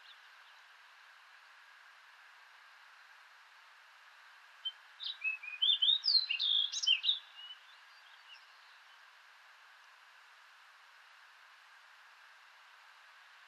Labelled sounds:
Slate-colored Fox Sparrow (Passerella schistacea)